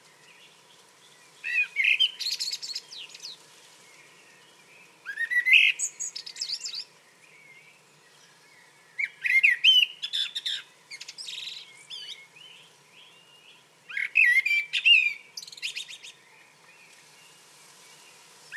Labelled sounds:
Common Blackbird (Turdus merula)
- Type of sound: song